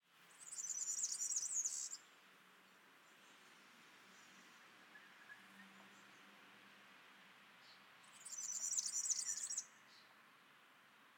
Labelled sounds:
European Serin (Serinus serinus)
- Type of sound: song
- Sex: male
- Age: adult
- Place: Głogów (near Ruszowice), głogowski, Województwo dolnośląskie, Poland
- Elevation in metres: 100
- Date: 2023-06-25 17:45
- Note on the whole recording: garden with scattered trees